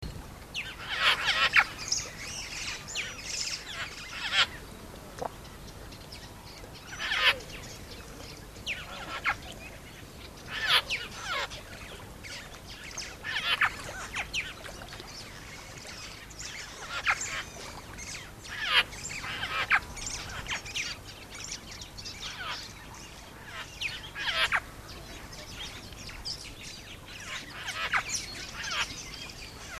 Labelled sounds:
Greater Blue-eared Starling (Lamprotornis chalybaeus)
- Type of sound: call, song
- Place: hrs Ethiopia American Campsite, Langano
- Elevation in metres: 1666
- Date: 2010-02-27 09:20